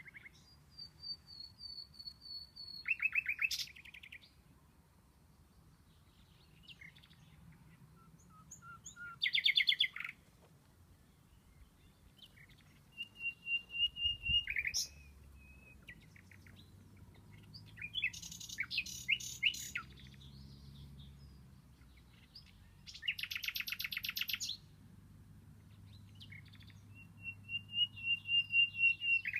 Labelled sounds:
Common Nightingale (Luscinia megarhynchos)
- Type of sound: song